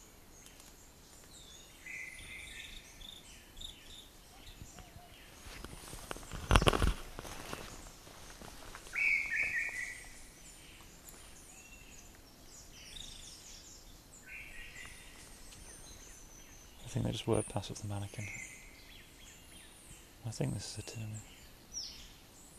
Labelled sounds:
Brown Tinamou (Crypturellus obsoletus)
- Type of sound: song